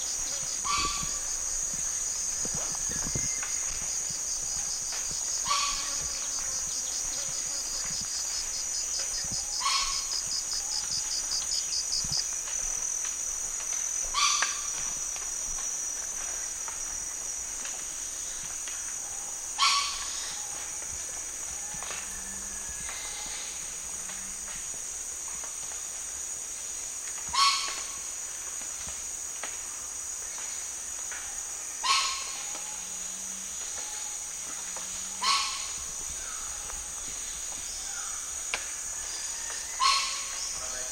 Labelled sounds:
Halmahera Paradise-crow (Lycocorax pyrrhopterus)
- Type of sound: call
- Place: Weda, Central Halmahera, North Maluku, Indonesia
- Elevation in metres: 200
- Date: 2013-09-15 10:30